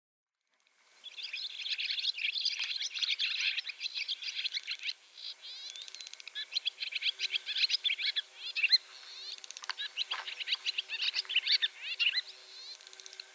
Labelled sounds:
Barn Swallow (Hirundo rustica)
- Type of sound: song
- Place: Sør-Odal, Hedmark, Norway
- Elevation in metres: 150
- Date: 2014-05-04 13:30